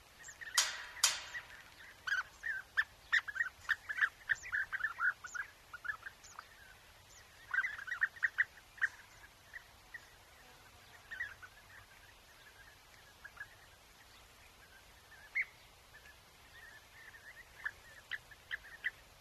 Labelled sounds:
European Bee-eater (Merops apiaster)